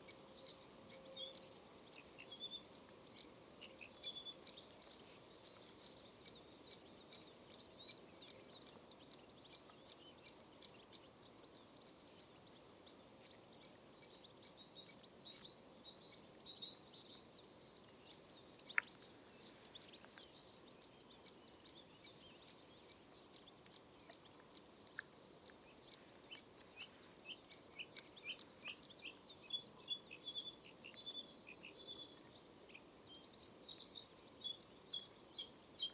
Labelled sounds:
Bluethroat (Luscinia svecica)
- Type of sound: song